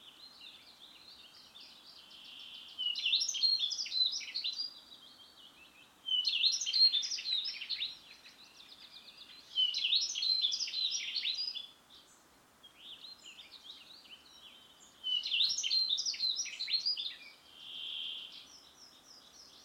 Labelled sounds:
Rustic Bunting (Emberiza rustica)